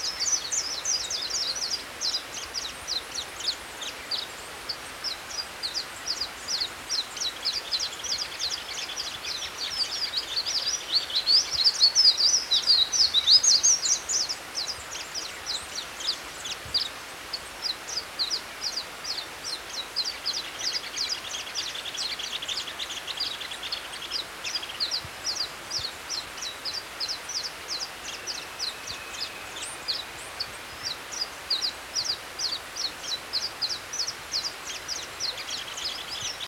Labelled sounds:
Chestnut-bellied Flowerpiercer (Diglossa gloriosissima)
- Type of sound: song